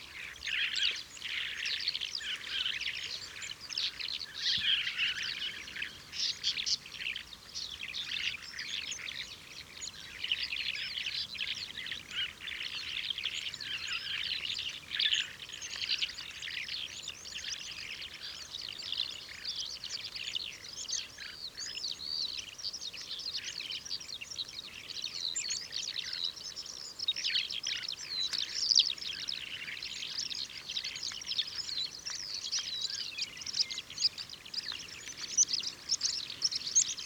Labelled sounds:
Calandra Lark (Melanocorypha calandra)
- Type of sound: flight call
- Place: Arrondissement d'Arles (near Saint-Martin-de-Crau), Bouches-du-Rhone, Provence-Alpes-Côte d'Azur, France
- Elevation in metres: 20
- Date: 2022-11-13 09:00